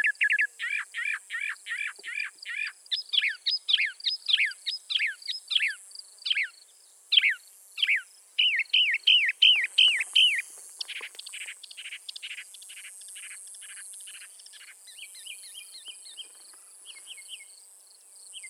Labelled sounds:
Northern Mockingbird (Mimus polyglottos)
- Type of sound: song